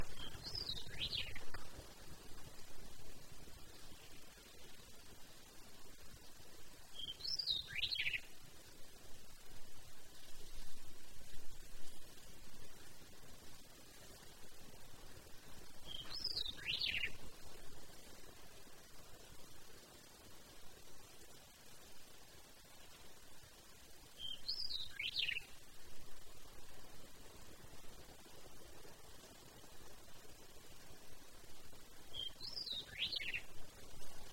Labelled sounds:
Happy Wren (Pheugopedius felix)
- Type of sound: song
- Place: SE of Sayulita Nayarit Mexico, Mexico
- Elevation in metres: 40
- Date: 2017-06-17 09:30